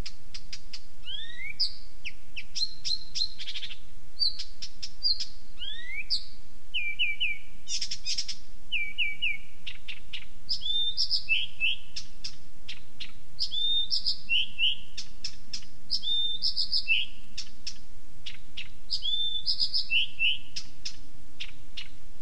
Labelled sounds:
Blyth's Reed Warbler (Acrocephalus dumetorum)
- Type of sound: song